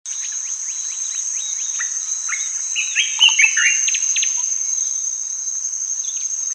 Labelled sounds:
Olive-winged Bulbul (Pycnonotus plumosus)
- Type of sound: call
- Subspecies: hutzi
- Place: Siberut Utara, Kabupaten Kepulauan Mentawai, Sumatera Barat, Indonesia
- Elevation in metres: 30
- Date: 2018-07-01 07:00